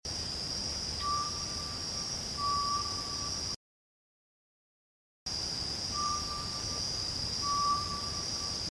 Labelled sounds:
Grey Tinamou (Tinamus tao)
- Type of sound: song
- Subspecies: septentrionalis
- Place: Los Alpes, Guatopo NP, Miranda, Venezuela
- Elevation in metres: 540
- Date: 1984-12-02
- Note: Consecutive two-note songs given by the same individual 2 minutes apart in forest interior after sunset